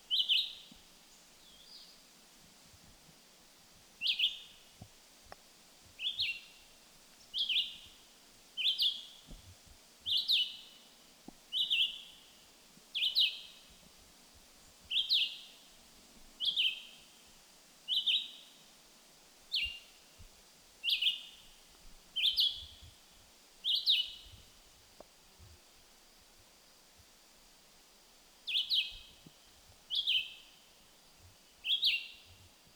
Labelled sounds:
Chivi Vireo (Vireo chivi)
- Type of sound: song